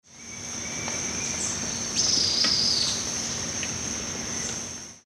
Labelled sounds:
Ecuadorian Tyrannulet (Phylloscartes gualaquizae)
- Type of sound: call
- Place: Morona-Santiago: e-slope Cord. de Cutucú: Uuntsuants, Ecuador
- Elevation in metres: 650
- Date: 2002-01-19 08:14